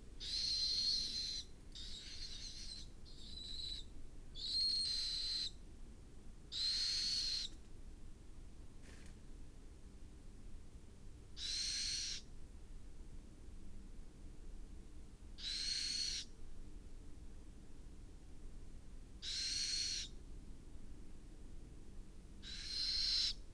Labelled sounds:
Little Owl (Athene noctua)
- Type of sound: call